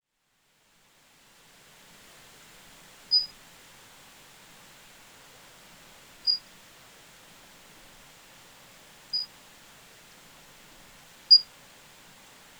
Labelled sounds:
Sakhalin Leaf Warbler (Phylloscopus borealoides)
- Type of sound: call
- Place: Jiuduansha Wetland National Nature Reserve, Shanghai, China
- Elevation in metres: 0
- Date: 2023-09-08 12:12